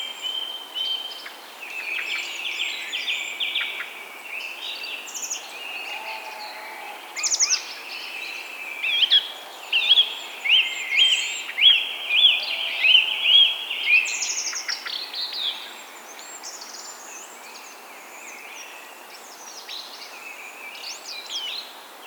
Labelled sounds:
Eurasian Blue Tit (Cyanistes caeruleus)
- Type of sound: call